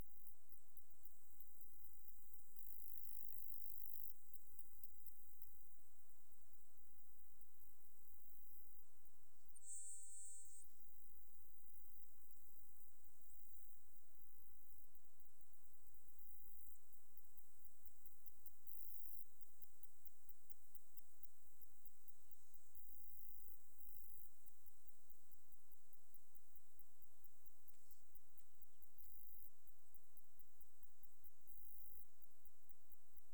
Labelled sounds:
Caribbean meadow katydid (Conocephalus cinereus)
- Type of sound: calling song
- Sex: male
- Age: adult
- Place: Lesser Antilles: Bonaire, Kralendijk, Waterzuivering, S. Kaminda Lagun, Netherlands
- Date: 2022-11-25 11:13